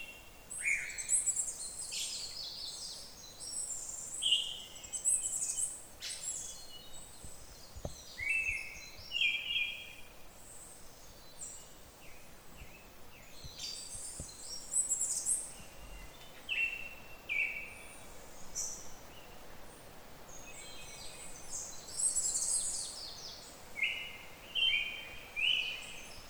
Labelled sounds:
Black Thrush (Turdus infuscatus)
- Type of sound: song